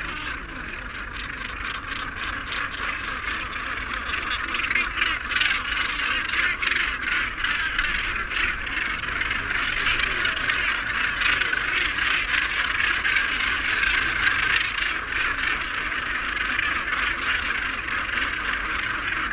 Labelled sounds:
Northern Gannet (Morus bassanus)